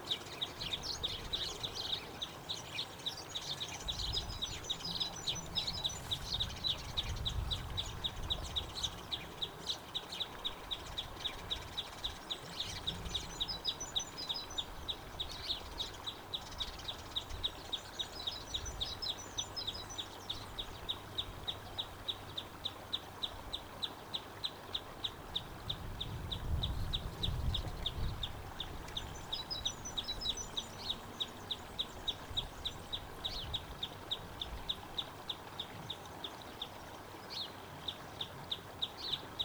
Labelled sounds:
Wood Sandpiper (Tringa glareola)
- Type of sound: alarm call